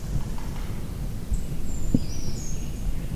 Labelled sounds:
Brown Creeper (Certhia americana)
- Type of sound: call
- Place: Winlock, Lewis County, Washington, United States
- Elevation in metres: 360
- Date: 2019-05-22 09:00
- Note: Need ID for the short call at 0:1.6. Thanks